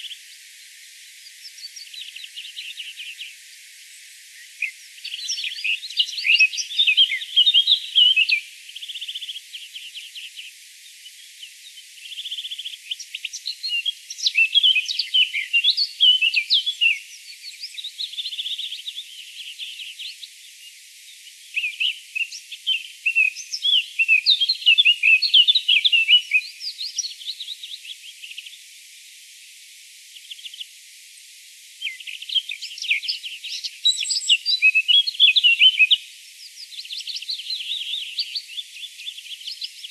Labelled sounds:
Eurasian Blackcap (Sylvia atricapilla)
- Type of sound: song